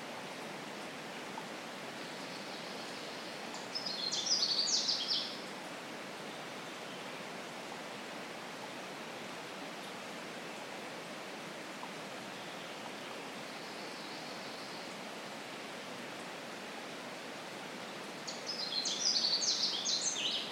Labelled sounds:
Canada Warbler (Cardellina canadensis)
- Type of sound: song